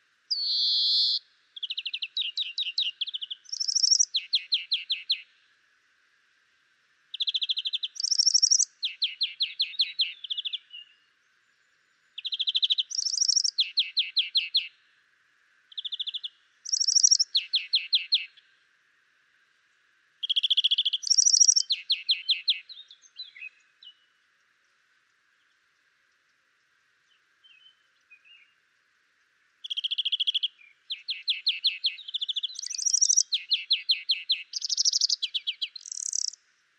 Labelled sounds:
European Greenfinch (Chloris chloris)
- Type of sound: song